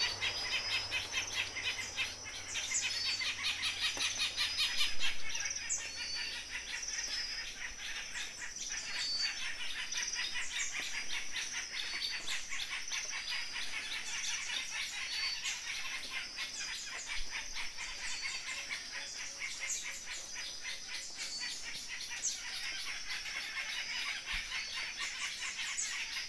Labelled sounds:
Swamp Palm Bulbul (Thescelocichla leucopleura)
- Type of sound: alarm call
- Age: adult
- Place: Sembe ETIC office, Congo (Brazzaville)
- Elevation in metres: 480
- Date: 2023-09-16 18:30
- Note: No modification, only volume increase. Flock of birds very agitated in a raffia palm tree. Other birds were calling too, so I assumed there was an owl or snake in the tree, but I have not seen it. Farm bush next to village